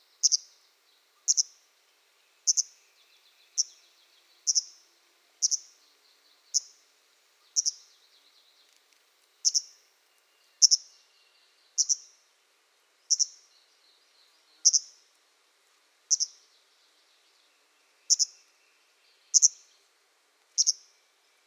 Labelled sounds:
Arctic Warbler (Phylloscopus borealis)
- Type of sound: call